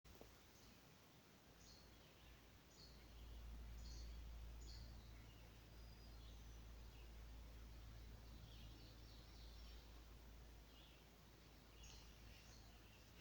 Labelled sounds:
Least Flycatcher (Empidonax minimus)
- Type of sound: call, song
- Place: Saint-Bruno-de-Montarville, La Vallée-du-Richelieu, Québec, Canada
- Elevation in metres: 130
- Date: 2019-06-16 16:50